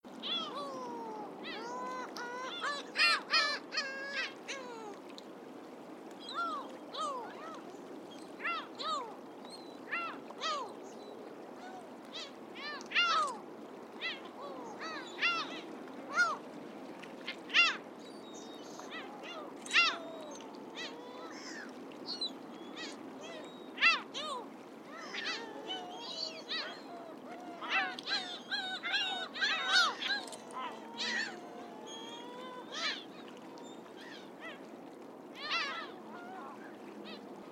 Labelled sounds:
Black-tailed Gull (Larus crassirostris)
- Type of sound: call
- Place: Seocheon, Chungcheongnam-do, South Korea
- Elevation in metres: 0
- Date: 2017-04-07 16:30